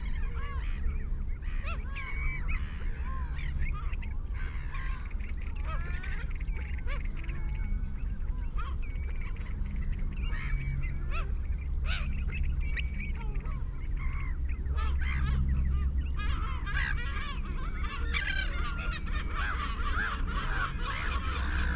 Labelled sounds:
Black-headed Gull (Chroicocephalus ridibundus)
- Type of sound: call